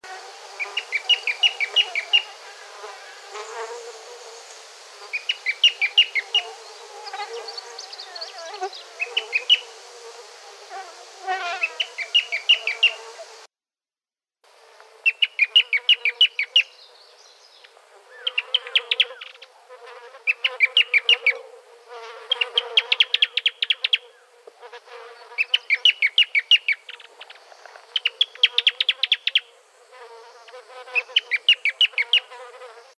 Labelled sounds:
Common Newtonia (Newtonia brunneicauda)
- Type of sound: song
- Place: La Table, E of Toliara, Toliara Prov., Madagascar
- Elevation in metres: 100
- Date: 2001-11-23